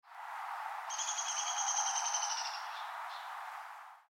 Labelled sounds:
Downy Woodpecker (Dryobates pubescens)
- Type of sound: call
- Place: Sidney, Capital, British Columbia, Canada
- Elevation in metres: 10
- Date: 2014-05-07 10:00